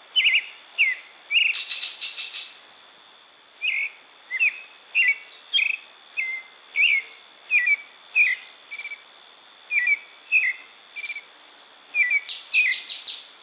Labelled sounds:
Creamy-bellied Thrush (Turdus amaurochalinus)
- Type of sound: song